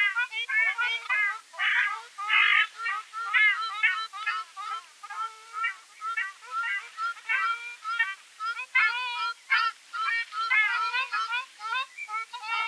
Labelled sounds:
Ruddy Shelduck (Tadorna ferruginea)
- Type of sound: call